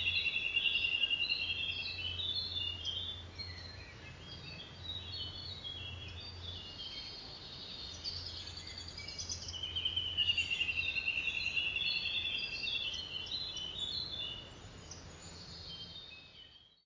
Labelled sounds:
Eurasian Blackcap (Sylvia atricapilla)